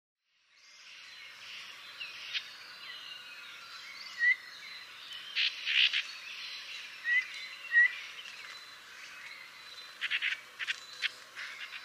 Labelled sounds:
Cape Batis (Batis capensis)
- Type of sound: call